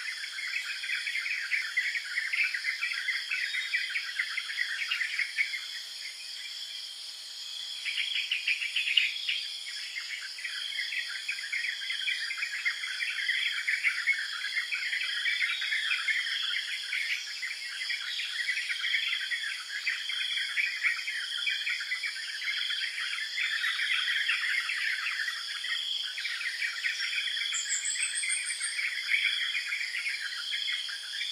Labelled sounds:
Yellow-vented Bulbul (Pycnonotus goiavier)
- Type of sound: song